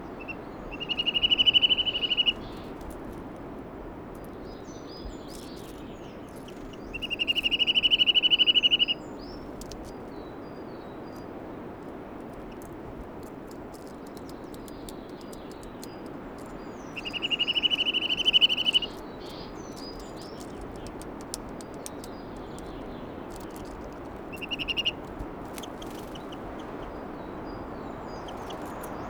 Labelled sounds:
Corsican Nuthatch (Sitta whiteheadi)
- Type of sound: song